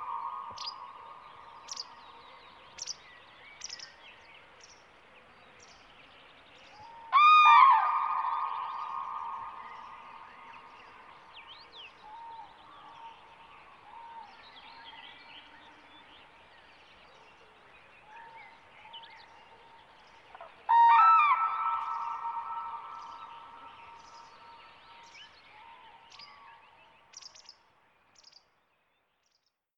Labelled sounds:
Common Crane (Grus grus)
- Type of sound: call